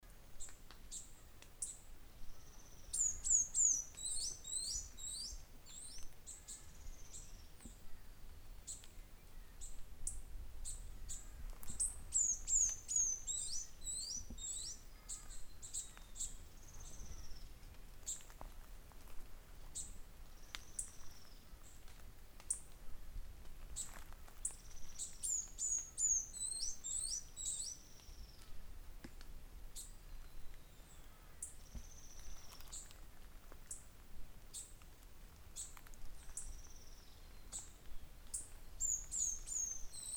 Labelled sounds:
Chestnut-headed Tanager (Thlypopsis pyrrhocoma)
- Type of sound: call, song
- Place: Prefectura de Garabí, Corrientes, Argentina
- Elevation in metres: 40
- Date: 2011-07-22 19:00
- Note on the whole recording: Continuacion